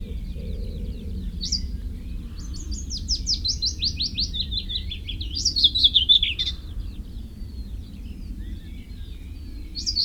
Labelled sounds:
Common Whitethroat (Curruca communis)
- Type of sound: song
- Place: Ryedale District (near West Lutton), North Yorkshire, England, United Kingdom
- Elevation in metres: 90
- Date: 2017-05-20 06:36